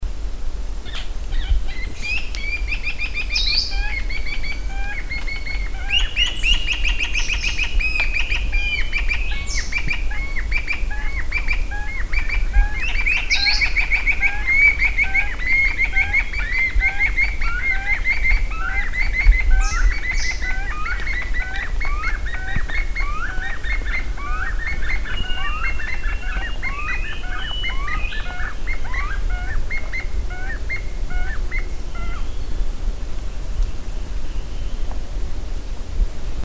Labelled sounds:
Brown-banded Puffbird (Notharchus ordii)
- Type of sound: duet, song
- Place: Manoa, Pando, Bolivia
- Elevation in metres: 130
- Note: After playback; canopy of stunted Scleria forest